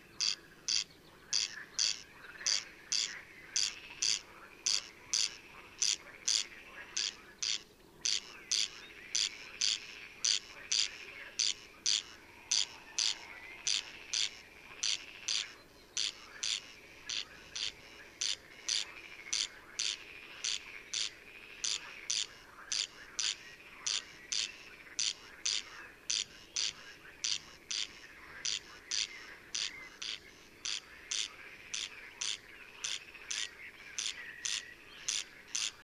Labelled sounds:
Corn Crake (Crex crex)
- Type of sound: song